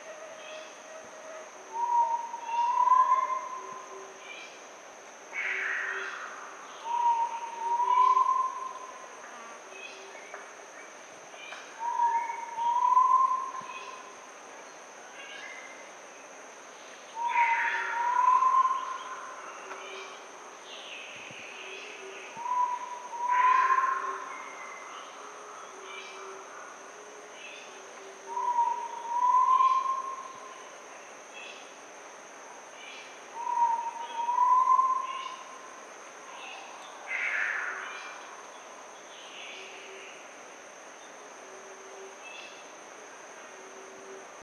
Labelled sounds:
Malayan Peacock-Pheasant (Polyplectron malacense)
- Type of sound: song